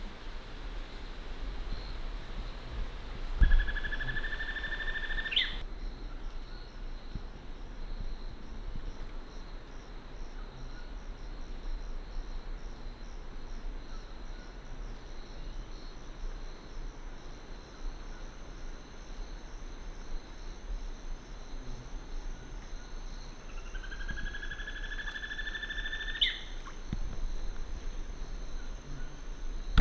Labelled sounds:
Greyish Mourner (Rhytipterna simplex)
- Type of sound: subsong
- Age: adult
- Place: East of El Tigre, Federico Roman, Pando Department, Bolivia
- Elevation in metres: 170
- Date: 2021-08-27 9:29